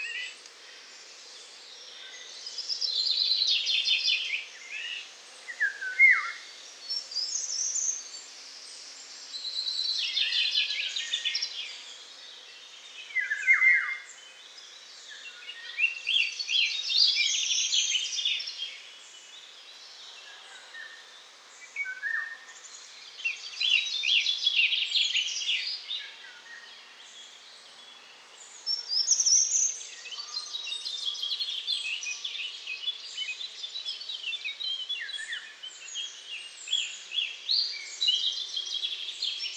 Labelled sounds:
Eurasian Golden Oriole (Oriolus oriolus)
- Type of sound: song